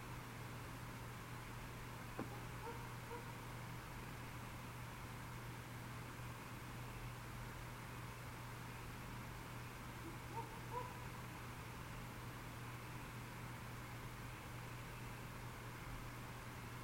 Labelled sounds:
Great Horned Owl (Bubo virginianus)
- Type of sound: call